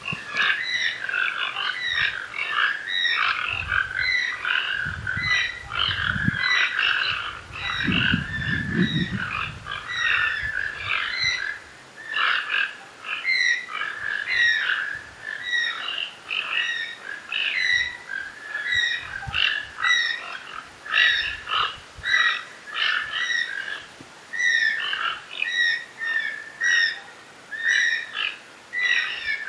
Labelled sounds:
Toco Toucan (Ramphastos toco)
- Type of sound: call
- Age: adult
- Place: Goiânia, Goiás, Fazenda Lageado, Brazil
- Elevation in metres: 900
- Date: 2021-07-08 7:43
- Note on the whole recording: Haviam pelo menos uns 8 Ramphastos toco e 3 Ramphastos vitelinus interagindo em um mesmo local, talvez alertando sobre a presença do casal de Bubo virginianus